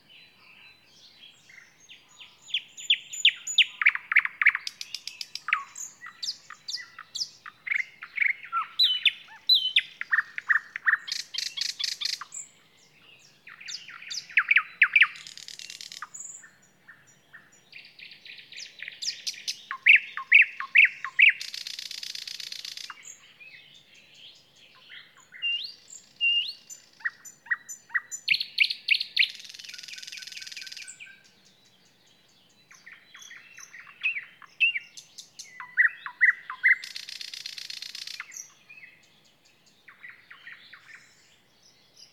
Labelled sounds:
Thrush Nightingale (Luscinia luscinia)
- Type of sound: song